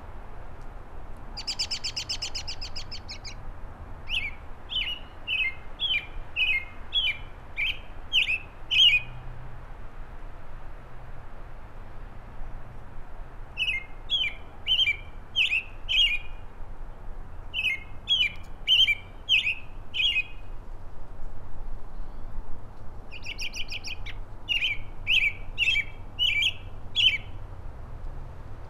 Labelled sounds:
American Robin (Turdus migratorius)